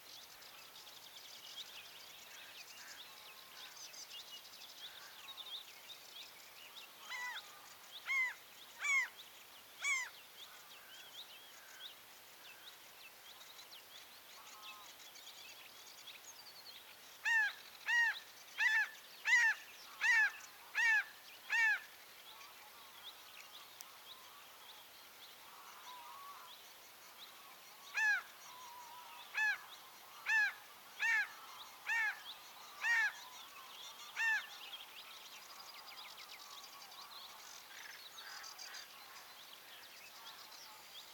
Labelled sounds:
Common Gull (Larus canus)
- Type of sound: alarm call